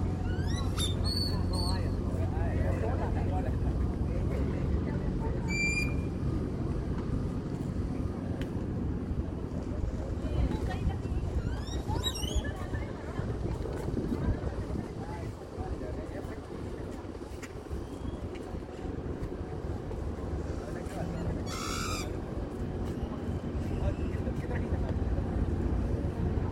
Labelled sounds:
Great-tailed Grackle (Quiscalus mexicanus)